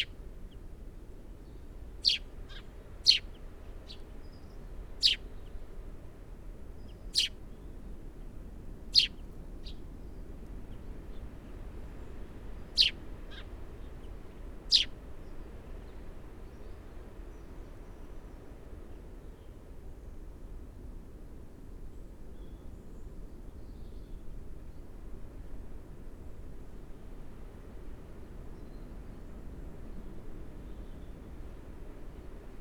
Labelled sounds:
Eurasian Tree Sparrow (Passer montanus)
- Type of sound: call